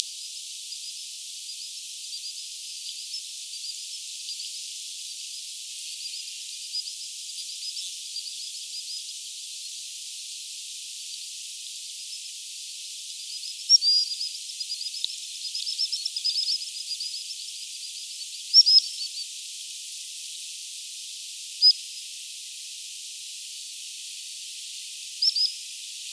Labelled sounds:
Common Sandpiper (Actitis hypoleucos)
- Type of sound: song
- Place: Baikal Ringing Station, Tankhoy, Irkutsk, Russian Federation
- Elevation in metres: 440
- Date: 2018-05-23 17:08